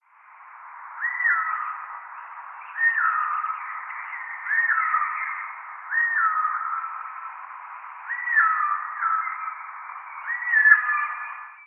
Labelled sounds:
Eurasian Jay (Garrulus glandarius)
- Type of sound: call
- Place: Riesewohld, Dithmarschen, Schleswig-Holstein, Germany
- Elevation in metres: 23
- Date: 2008-04-07